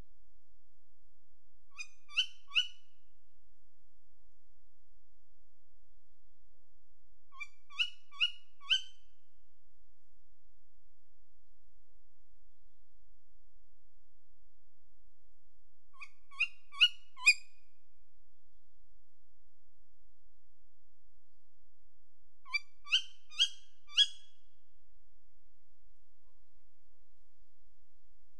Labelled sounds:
Tawny Owl (Strix aluco)
- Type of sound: call